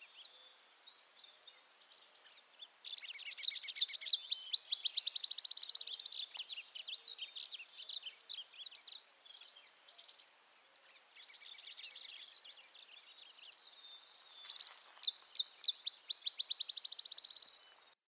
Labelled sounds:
Botteri's Sparrow (Peucaea botterii)
- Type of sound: song